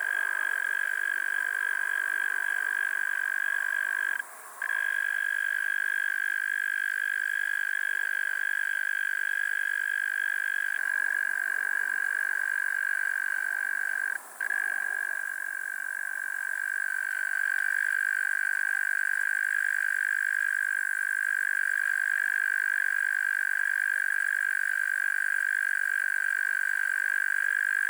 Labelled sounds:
European mole cricket (Gryllotalpa gryllotalpa)
- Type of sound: song